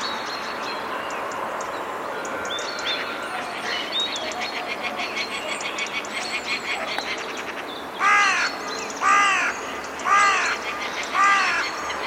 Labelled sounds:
Peregrine Falcon (Falco peregrinus)
- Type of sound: alarm call